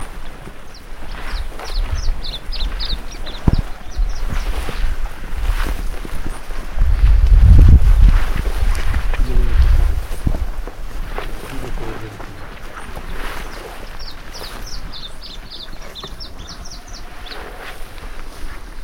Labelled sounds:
Glossy Flowerpiercer (Diglossa lafresnayii)
- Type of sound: song
- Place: Reserva Yanacocha, Pichincha, Ecuador
- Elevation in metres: 3500
- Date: 2023-10-25 06:00